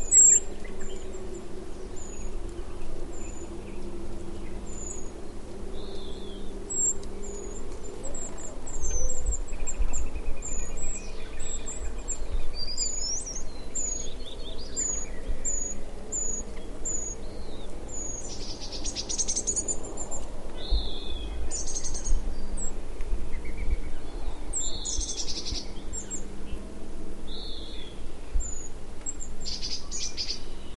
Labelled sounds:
Brown Creeper (Certhia americana)
- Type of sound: call